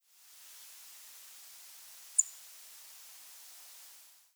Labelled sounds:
Song Thrush (Turdus philomelos)
- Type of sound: nocturnal flight call
- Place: Tartu, Tartu City, Tartu maakond, Estonia
- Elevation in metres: 70
- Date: 2020-09-03 23:30